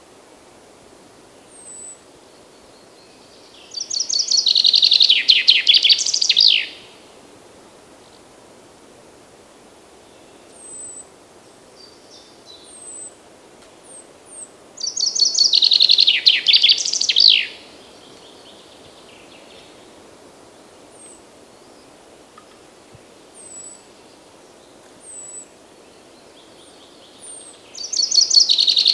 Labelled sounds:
Common Chaffinch (Fringilla coelebs)
- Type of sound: song